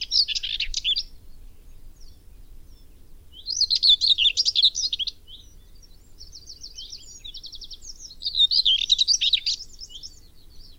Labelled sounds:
Common Whitethroat (Curruca communis)
- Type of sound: song